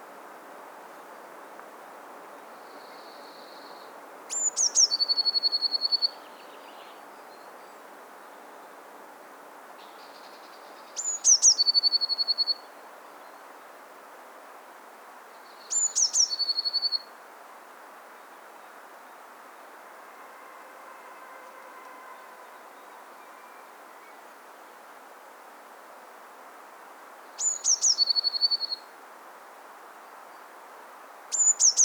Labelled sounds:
Eurasian Blue Tit (Cyanistes caeruleus)